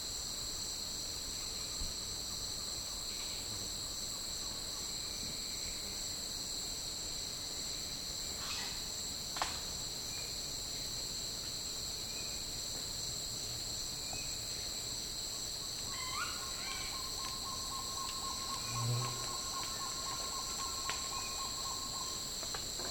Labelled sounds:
Black-tailed Trogon (Trogon melanurus)